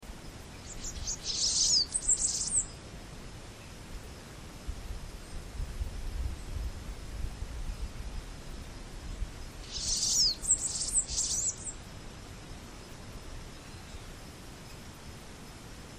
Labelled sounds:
Bananaquit (Coereba flaveola)
- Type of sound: song
- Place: Banhado do Maçarico, Rio Grande, Rio Grande do Sul, Brazil
- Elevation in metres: 18
- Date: 2012-06-02 13:00
- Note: After playback; in small forest amidst grassland bordering wetland; young bird